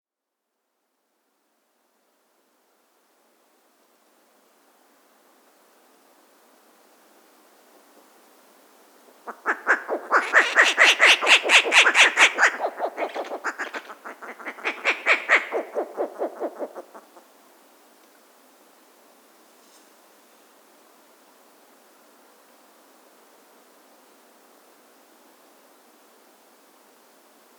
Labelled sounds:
Rufous-legged Owl (Strix rufipes)
- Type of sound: call, duet
- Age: adult
- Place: Roblería de Chicauma, Chile
- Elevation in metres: 1400
- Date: 2020-09-05 23:30